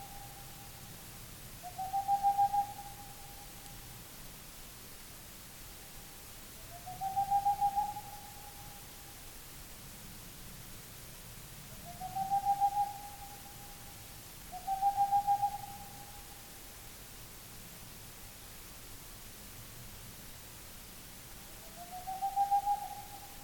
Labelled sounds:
Boreal Owl (Aegolius funereus)
- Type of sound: song